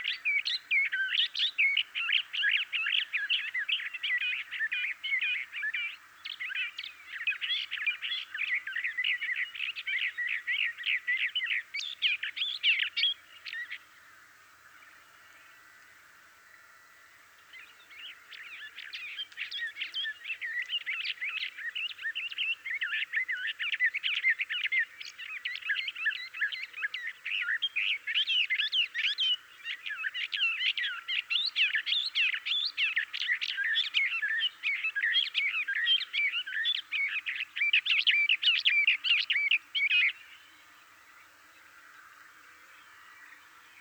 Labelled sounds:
Bendire's Thrasher (Toxostoma bendirei)
- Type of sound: song